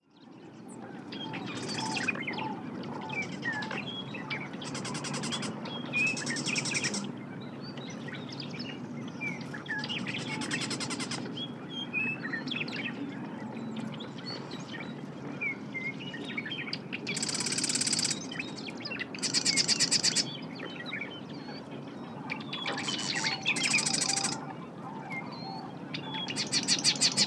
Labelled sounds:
Marsh Wren (Cistothorus palustris)
- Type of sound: song
- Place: Merced National Wildlife Refuge, Merced County, California, United States
- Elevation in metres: 30
- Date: 2017-02-13 8:12